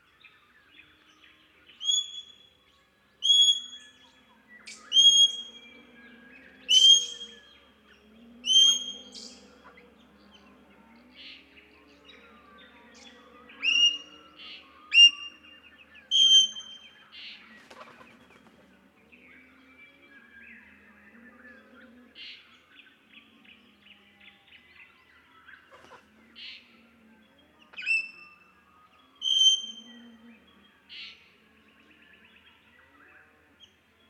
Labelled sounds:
Australian King Parrot (Alisterus scapularis)